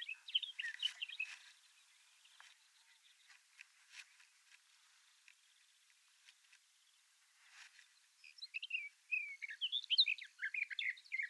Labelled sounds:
Sage Thrasher (Oreoscoptes montanus)
- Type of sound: song